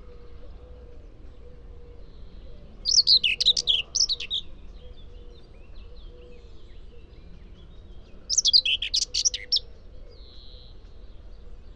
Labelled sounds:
Common Whitethroat (Curruca communis)
- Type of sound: song